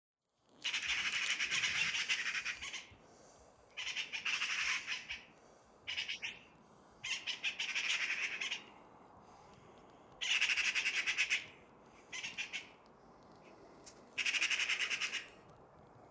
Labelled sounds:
Eurasian Magpie (Pica pica)
- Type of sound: alarm call, call
- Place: Høsbjør, Ringsaker, County of Hedmark, Norway
- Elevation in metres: 150
- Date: 2019-01-19 11:53